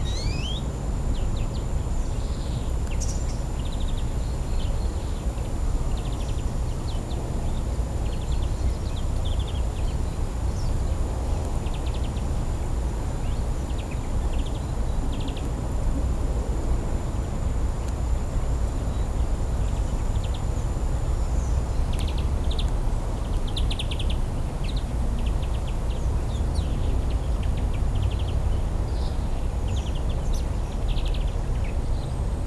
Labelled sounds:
European Greenfinch (Chloris chloris)
- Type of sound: call